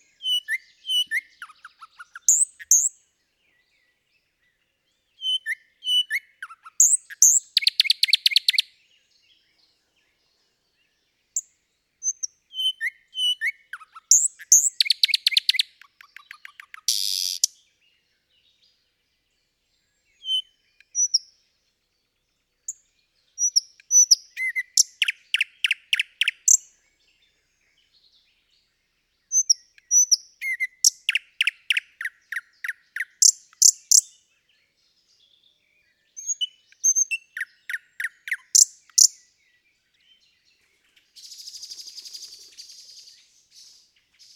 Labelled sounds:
Thrush Nightingale (Luscinia luscinia)
- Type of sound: song